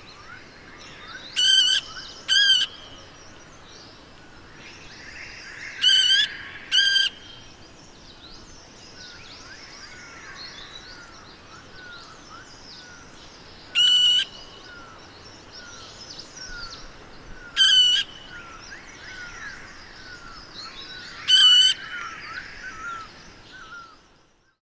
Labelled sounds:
Brown-fronted Woodpecker (Dendrocoptes auriceps)
- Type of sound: call